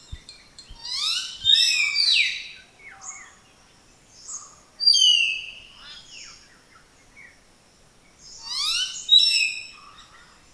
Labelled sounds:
Southern Hill Myna (Gracula indica)
- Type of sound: call
- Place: Pullengode, Malappuram, Kerala, India
- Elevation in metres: 70
- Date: 2019-03-17 09:00